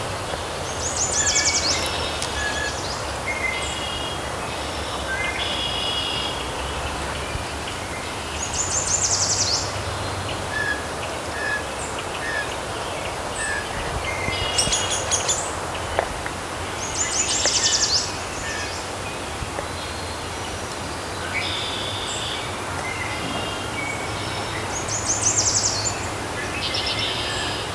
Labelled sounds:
American Yellow Warbler (Setophaga aestiva)
- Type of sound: song
- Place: Hawk Rise Sanctuary (near Linden), Union County, New Jersey, United States
- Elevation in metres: 0
- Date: 2020-04-29 07:00